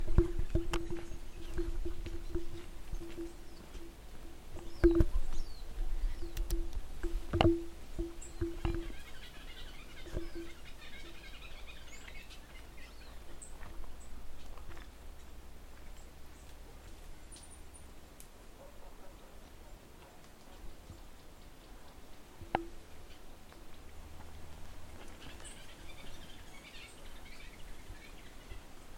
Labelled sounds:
Scarlet-bellied Mountain Tanager (Anisognathus igniventris)
- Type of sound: song
- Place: Vereda Fraylejonal, La Calera, Cundinamarca, Colombia
- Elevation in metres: 3100
- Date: 2016-12-12 09:00
- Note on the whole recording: A solitary male was observed on Andean elfin forest near a trail. Recording distance was aprox 6 meters